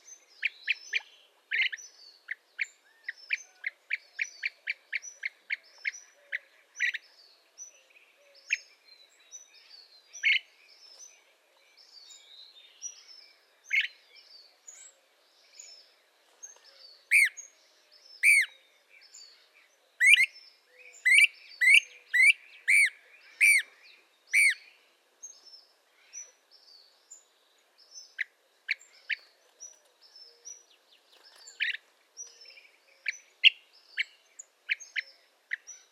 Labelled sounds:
Brown-crested Flycatcher (Myiarchus tyrannulus)